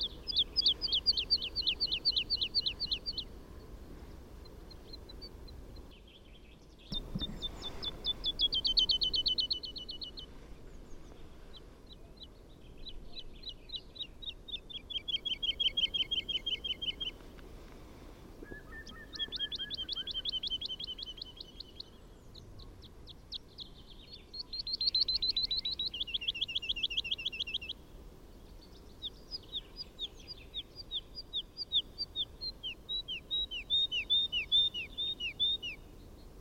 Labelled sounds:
Woodlark (Lullula arborea)
- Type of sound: song